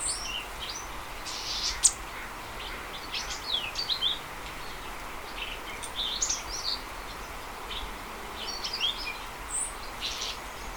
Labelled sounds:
American Yellow Warbler (Setophaga aestiva)
- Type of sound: call